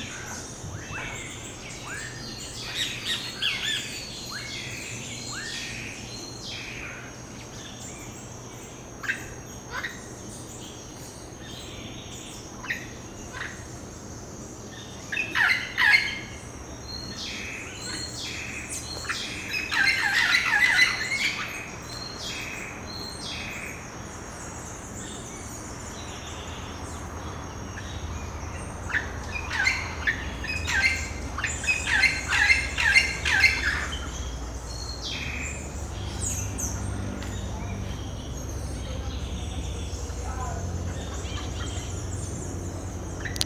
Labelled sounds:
Red-lored Amazon (Amazona autumnalis)
- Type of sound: song